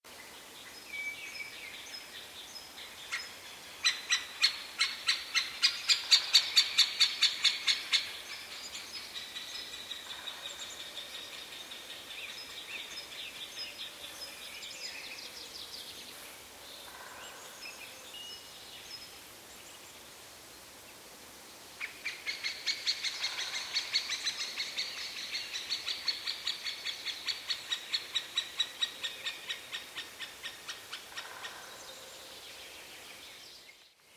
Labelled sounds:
Middle Spotted Woodpecker (Dendrocoptes medius)
- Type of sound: call
- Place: Quinçay, Vienne, Poitou-Charentes, France
- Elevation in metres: 140
- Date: 2011-03-12 08:00